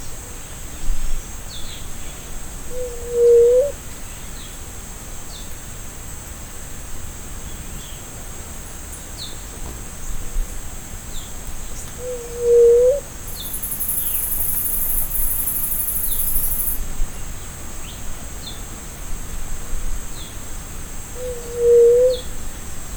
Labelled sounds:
White-tipped Dove (Leptotila verreauxi)
- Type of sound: song